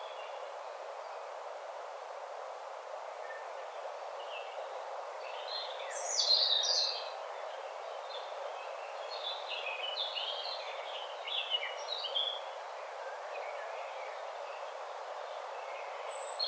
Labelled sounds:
European Robin (Erithacus rubecula)
- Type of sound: song